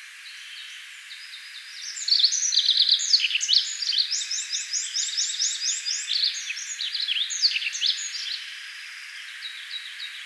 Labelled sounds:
Olive-backed Pipit (Anthus hodgsoni)
- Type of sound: song